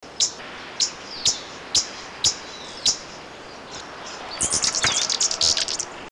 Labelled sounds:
Sparkling Violetear (Colibri coruscans)
- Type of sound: song
- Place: Tambomachay - near Cusco city, Peru
- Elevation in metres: 3725
- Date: 2008-02-15 06:30
- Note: Calls and song when flying